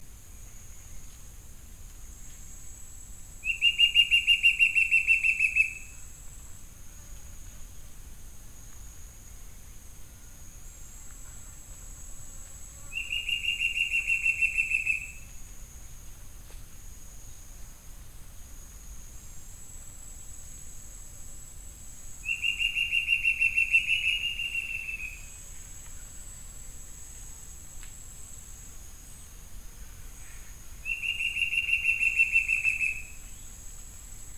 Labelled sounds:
East Amazonian Fire-eye (Pyriglena leuconota)